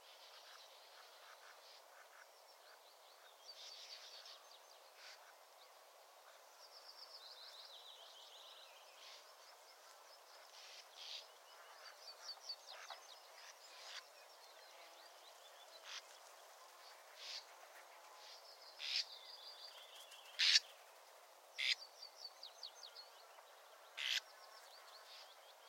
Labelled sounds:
Sand Martin (Riparia riparia)